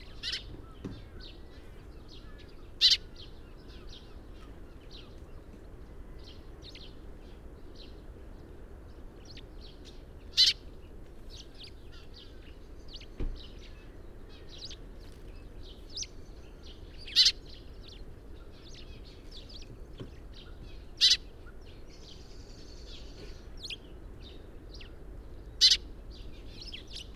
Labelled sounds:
Eurasian Tree Sparrow (Passer montanus)
- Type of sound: call, flight call
- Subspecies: montanus
- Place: Bempton Cliffs, East Riding of Yorkshire, England, United Kingdom
- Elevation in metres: 90
- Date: 2019-12-13 08:47